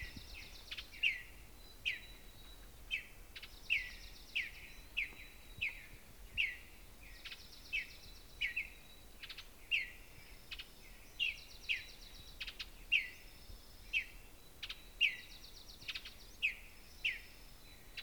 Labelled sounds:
Western Bluebird (Sialia mexicana)